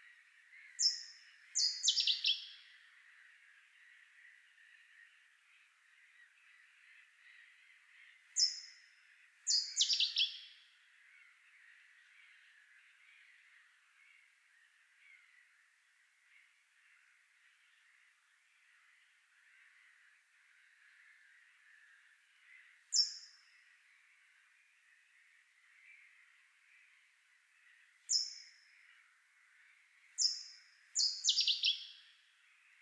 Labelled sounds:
Cetti's Warbler (Cettia cetti)
- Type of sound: Night song